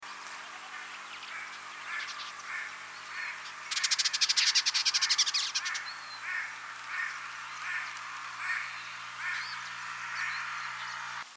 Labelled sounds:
Village Indigobird (Vidua chalybeata)
- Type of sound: song
- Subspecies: centralis
- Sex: female, male
- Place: Baringo Cliffs, Lake Baringo, Kenya
- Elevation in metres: 1000
- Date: 2018-11-20 08:11